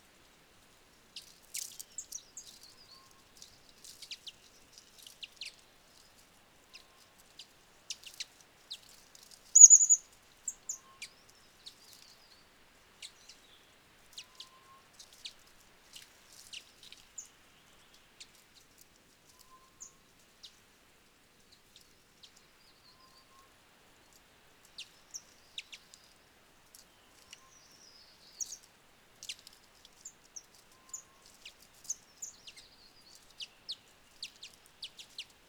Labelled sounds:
White-throated Bushtit (Aegithalos niveogularis)
- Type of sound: call